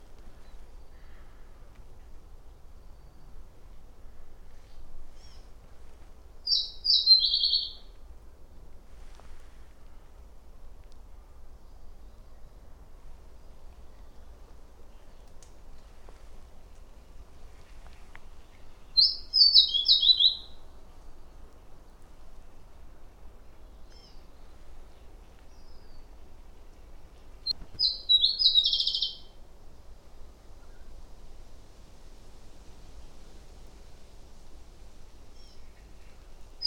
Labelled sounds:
White-spectacled Warbler (Phylloscopus intermedius)
- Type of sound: song
- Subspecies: intermedius
- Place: Emei Feng, Fujian, China
- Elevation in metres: 950
- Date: 2017-04-28 07:30
- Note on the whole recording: Different individual to that in XC379305